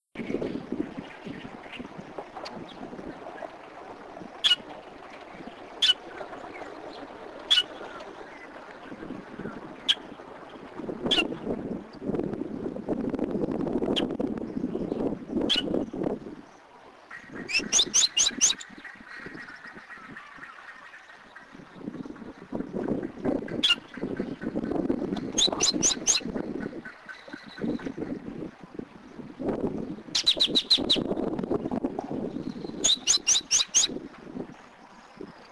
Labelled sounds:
Carib Grackle (Quiscalus lugubris)
- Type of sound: call, song
- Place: Los Llanos, Apure, Venezuela
- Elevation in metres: 90
- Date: 2006-11-23 00:00